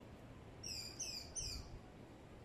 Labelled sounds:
Shikra (Accipiter badius)
- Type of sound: call
- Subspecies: sphenurus
- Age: adult
- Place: Monrovia, Greater Monrovia, Montserrado, Liberia
- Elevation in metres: 2
- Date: 2020-09-13 09:00